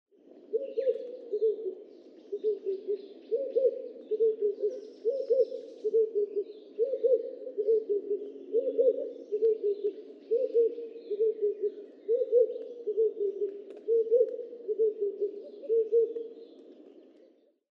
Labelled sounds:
Red-eyed Dove (Streptopelia semitorquata)
- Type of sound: song
- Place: Dlinza Forest Nature Reserve, Kwazulu-Natal, South Africa
- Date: 2014-11-01 08:00